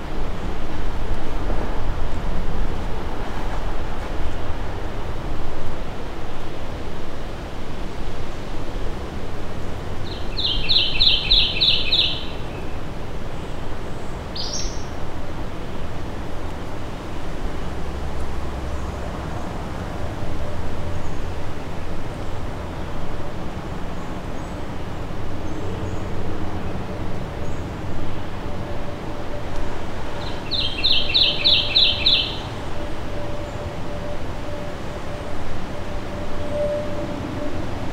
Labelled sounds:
Kentucky Warbler (Geothlypis formosa)
- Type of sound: song